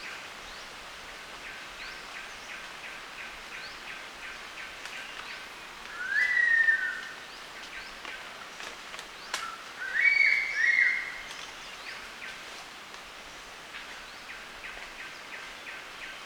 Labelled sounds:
Crested Serpent Eagle (Spilornis cheela)
- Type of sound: call